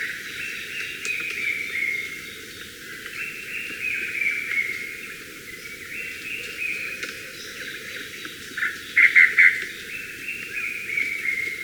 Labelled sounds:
Barred Long-tailed Cuckoo (Cercococcyx montanus)
- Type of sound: song